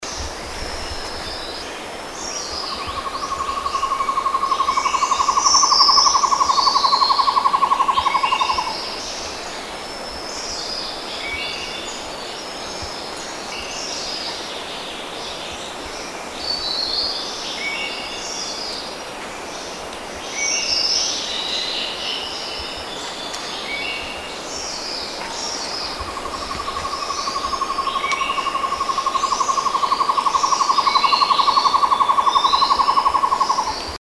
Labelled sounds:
Asian Barred Owlet (Glaucidium cuculoides)
- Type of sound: song
- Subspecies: austerum
- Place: Tingtibi, Zhemgang, Bhutan
- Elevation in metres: 850
- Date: 2012-11-12 16:00
- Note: Calling from deep in the woods up an embankment